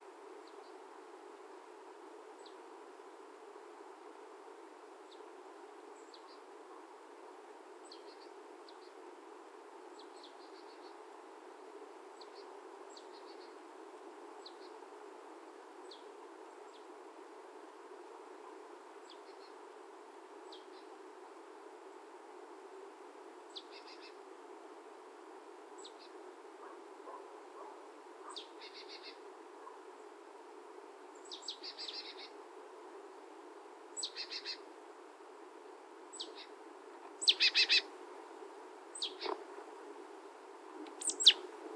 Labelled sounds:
Marsh Tit (Poecile palustris)
- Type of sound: alarm call, call
- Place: Siebentischwald, Augsburg, Bavarian Swabia, Bavaria, Germany
- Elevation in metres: 500
- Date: 2015-01-24 10:00
- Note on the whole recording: 'call'-mainly & 'alarm call' in mixed forest - sound was trapped - For all improvement suggestions of this Bird I would be obliged!